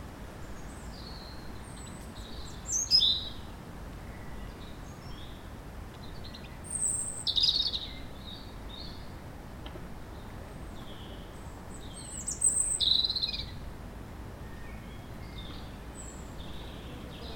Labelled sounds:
European Robin (Erithacus rubecula)
- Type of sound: song